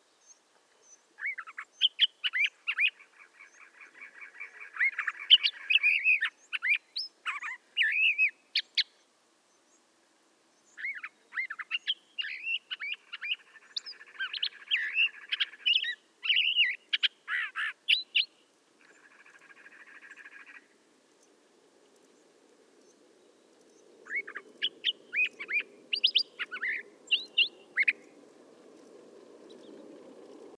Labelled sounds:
Curve-billed Thrasher (Toxostoma curvirostre)
- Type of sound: song